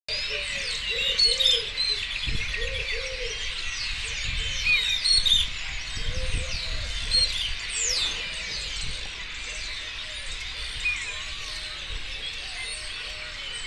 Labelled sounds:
Spotless Starling (Sturnus unicolor)
- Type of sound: call, song
- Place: Tierra de Trujillo (near Trujillo), Cáceres, Extremadura, Spain
- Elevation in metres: 500
- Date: 2019-03-24 06:48
- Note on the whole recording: In front 1 Sturnus unicolor imitating a canary bird. background: about 2.000 individuals at sleeping place